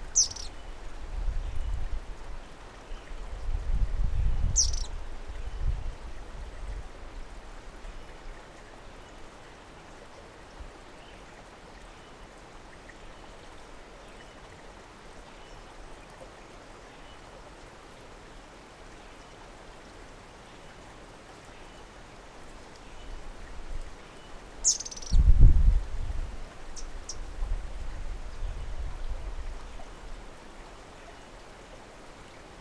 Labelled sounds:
Cinnamon Flycatcher (Pyrrhomyias cinnamomeus)
- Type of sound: duet